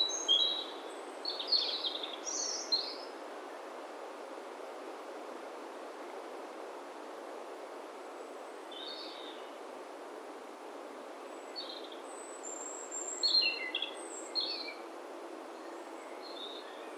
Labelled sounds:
European Robin (Erithacus rubecula)
- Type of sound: song